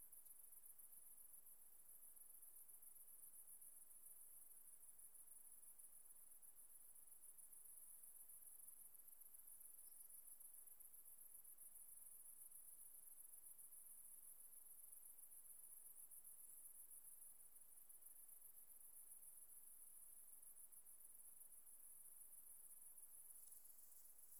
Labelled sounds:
Speckled Bush-cricket (Leptophyes punctatissima)
- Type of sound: calling song
- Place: Plasmolen, Riethorsterweg, Netherlands
- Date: 2021-08-11 21:24